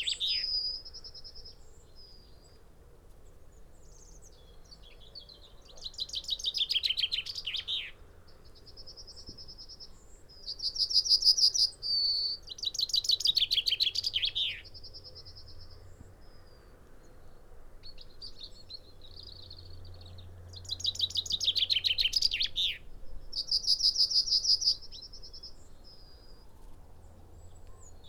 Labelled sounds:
Yellowhammer (Emberiza citrinella)
- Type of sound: song